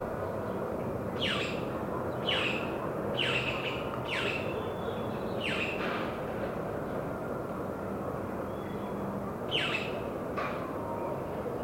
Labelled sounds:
Boat-billed Flycatcher (Megarynchus pitangua)
- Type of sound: call
- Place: Xalapa Enríquez, Xalapa, Veracruz, Mexico
- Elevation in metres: 1400
- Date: 2016-04-01 08:00